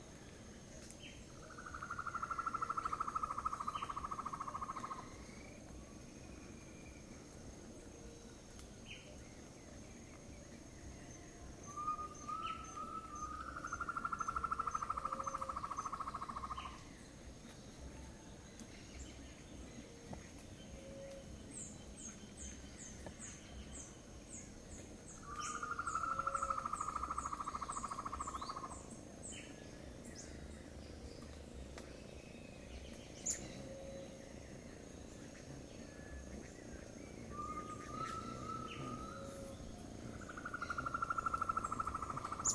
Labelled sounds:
Masked Antpitta (Hylopezus auricularis)
- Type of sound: song
- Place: Puerto Hamburgo, Riberalta, Beni, Bolivia
- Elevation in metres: 155
- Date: 2011-09-15 06:55